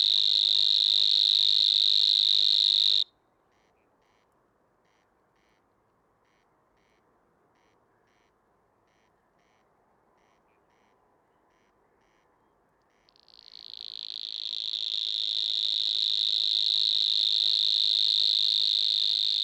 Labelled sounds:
Savi's Warbler (Locustella luscinioides)
- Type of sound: song